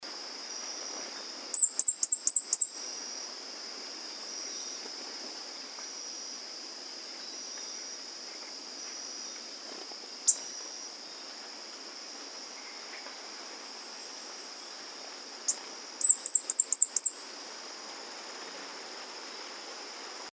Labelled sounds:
Orange-bellied Flowerpecker (Dicaeum trigonostigma)
- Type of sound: song
- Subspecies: dayakanum
- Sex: male
- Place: Sarawak - road above Bakalalan, Malaysia
- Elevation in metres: 920
- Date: 2014-04-12 16:07